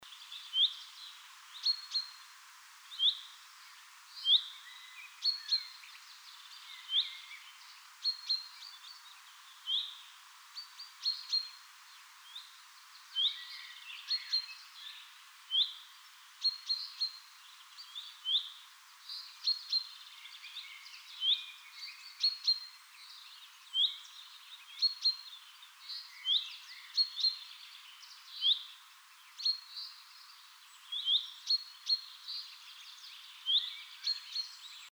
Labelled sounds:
Common Chaffinch (Fringilla coelebs)
- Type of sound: call
- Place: Stilleking, Lüdenscheid, Germany
- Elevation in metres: 400
- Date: 2019-05-31 12:00
- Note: Two different kinds of call, by different birds Editing: High-pass filter, some amplification. Equipment: Olympus LS-12 digital recorder with Audio-technica ATR 6550 shotgun